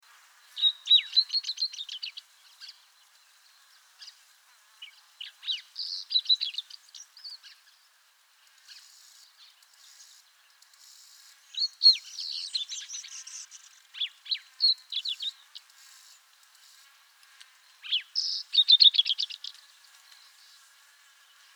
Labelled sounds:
Green-tailed Towhee (Pipilo chlorurus)
- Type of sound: call, subsong
- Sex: male
- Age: adult
- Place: Leslie Canyon National Wildlife Refuge, Cochise County, Arizona, United States
- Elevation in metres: 1400
- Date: 2022-09-19 09:24
- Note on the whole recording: subsong of migrant (or winterer) from inside a hackberry clump; also calls